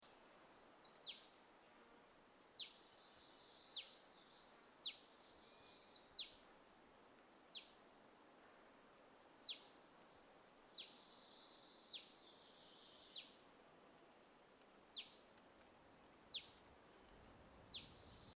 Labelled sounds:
Hutton's Vireo (Vireo huttoni)
- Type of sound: call, song
- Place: Huachuca Canyon, Ft Huachuca, Arizona, United States
- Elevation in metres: 1700
- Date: 2015-04-04 08:00